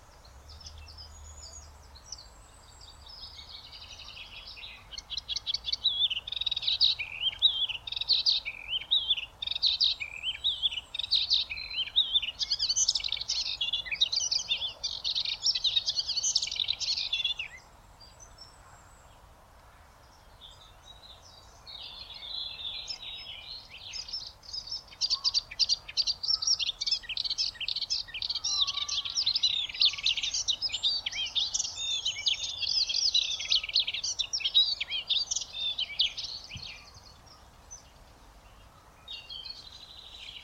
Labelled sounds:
Melodious Warbler (Hippolais polyglotta)
- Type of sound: song